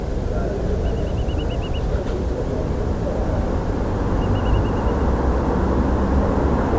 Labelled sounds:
Eurasian Whimbrel (Numenius phaeopus)
- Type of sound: nocturnal flight call
- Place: Ferrol (cerca de Narón), A Coruña, Galicia, Spain
- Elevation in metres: 10
- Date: 2021-08-22 03:30